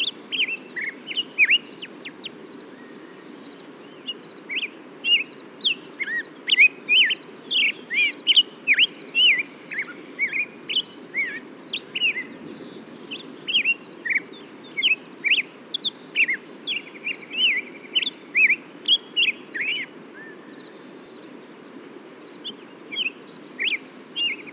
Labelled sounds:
Black-headed Grosbeak (Pheucticus melanocephalus)
- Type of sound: song